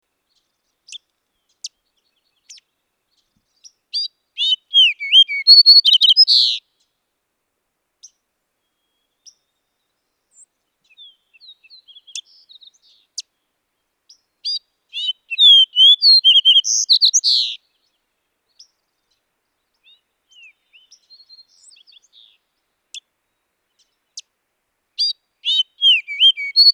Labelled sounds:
Slate-colored Fox Sparrow (Passerella schistacea)
- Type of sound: call, song
- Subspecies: altivagans
- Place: Wilcox Creek Campground, Jasper National Park, Alberta, Canada
- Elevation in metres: 2100
- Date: 2014-07-15 06:00